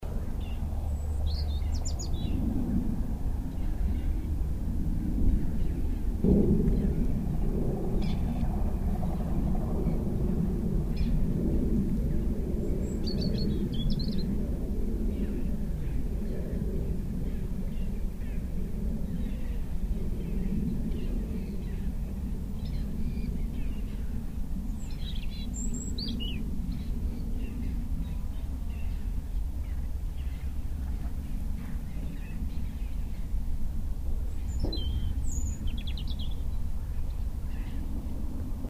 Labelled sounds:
European Robin (Erithacus rubecula)
- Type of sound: song
- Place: above Burpham, Sussex, United Kingdom
- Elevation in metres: 94
- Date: 2012-01-07 14:50